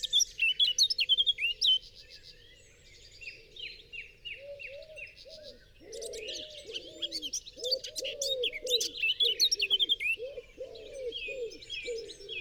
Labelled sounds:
Eurasian Blackcap (Sylvia atricapilla)
- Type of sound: song